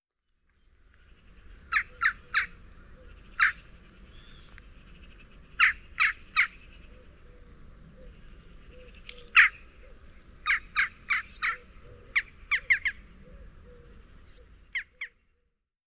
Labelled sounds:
Western Jackdaw (Coloeus monedula)
- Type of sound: call, flight call
- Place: Estany d'Ivars-Vilasana, El Pla d'Urgell, Catalunya, Spain
- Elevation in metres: 240
- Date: 2020-01-18 9:44
- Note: Calls from a single flyover